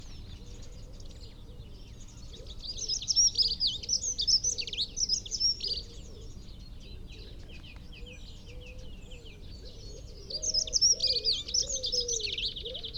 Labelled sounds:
Dunnock (Prunella modularis)
- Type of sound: song
- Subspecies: modularis
- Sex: male
- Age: adult
- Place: Ryedale District, (near Helperthorpe), North Yorkshire, England, United Kingdom
- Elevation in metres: 80
- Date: 2021-03-20 07:35
- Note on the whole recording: Dunnock song ... xlr SASS to Zoom H5 ... unattended extended recording ... background noise